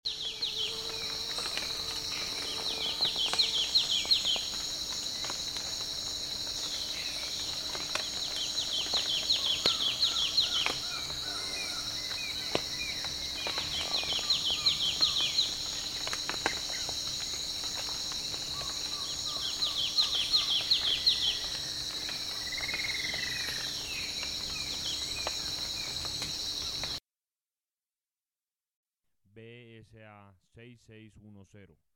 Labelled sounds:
Spot-backed Antbird (Hylophylax naevius)
- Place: PNN Chiribiquete, cunaré- Amú, Colombia
- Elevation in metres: 350
- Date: 2001-01-02